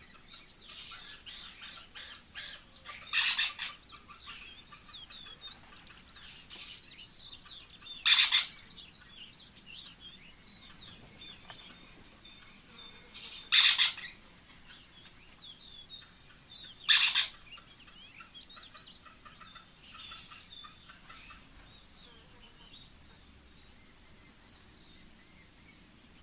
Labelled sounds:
Lesser Kestrel (Falco naumanni)